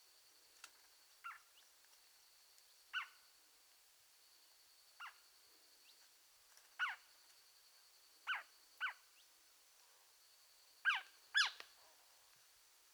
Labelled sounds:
Elf Owl (Micrathene whitneyi)
- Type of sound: call